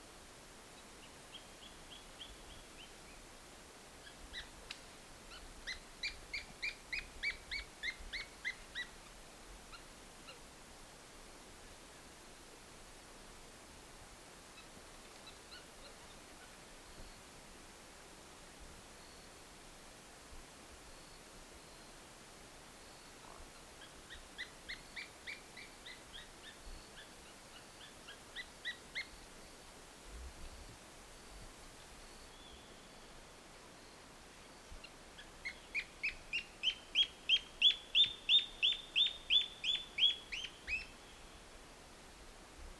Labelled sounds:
Olivaceous Woodcreeper (Sittasomus griseicapillus)